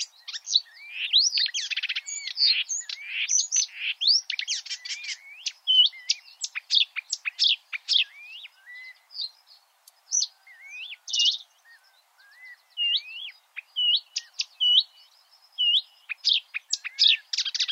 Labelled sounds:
Marsh Warbler (Acrocephalus palustris)
- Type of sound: song